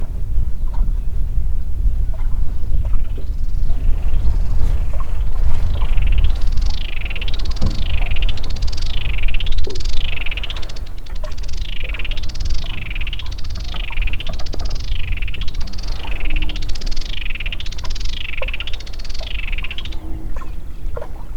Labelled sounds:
Apolinar's Wren (Cistothorus apolinari)
- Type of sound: golpeteo del agua contra el bote a motor., song
- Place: Lago de Tota, Boyacá, Colombia
- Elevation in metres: 3000
- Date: 2018-10-28 07:30